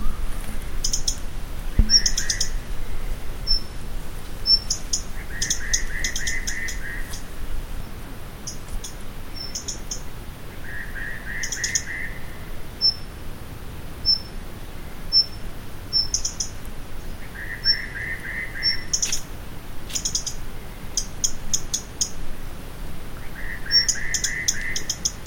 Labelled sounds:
Slaty-blue Flycatcher (Ficedula tricolor)
- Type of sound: call
- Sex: female
- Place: Doi Lang, Fang District, Chiang Mai, Thailand
- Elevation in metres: 1600
- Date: 2015-01-18 16:00
- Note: Spot-breasted Parrotbill in the background